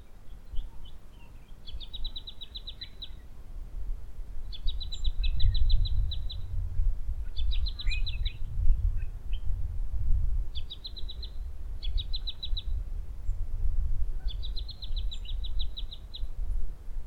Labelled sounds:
Marico Sunbird (Cinnyris mariquensis)
- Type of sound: song